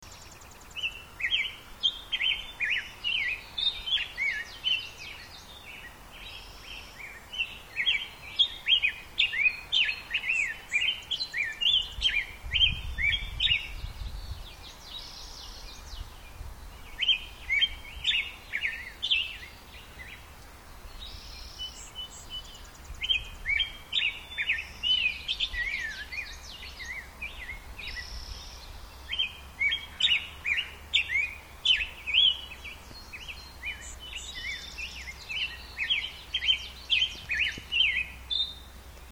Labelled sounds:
Black-headed Grosbeak (Pheucticus melanocephalus)
- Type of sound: song
- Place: Blenkinsop Lake, Victoria, British Columbia, Canada
- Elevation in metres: 30
- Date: 2017-05-19 09:00